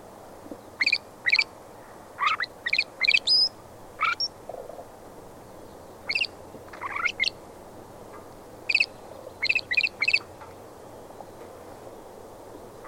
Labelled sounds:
Great Grey Shrike (Lanius excubitor)
- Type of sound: song